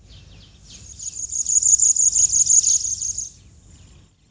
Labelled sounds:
Jerdon's Bush Lark (Mirafra affinis)
- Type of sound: call
- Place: Kerala Agricultural University, Thrissur, Kerala, India
- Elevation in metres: 40
- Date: 2015-06-14 07:30